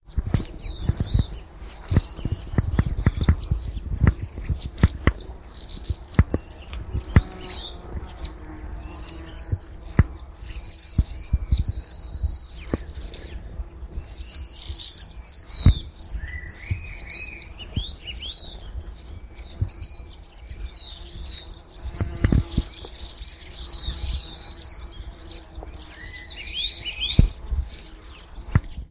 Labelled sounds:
Black-throated Parrotbill (Suthora nipalensis)
- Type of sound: call
- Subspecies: ripponi
- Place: Mount Victoria, Myanmar
- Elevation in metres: 2400
- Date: 2012-12-09 14:30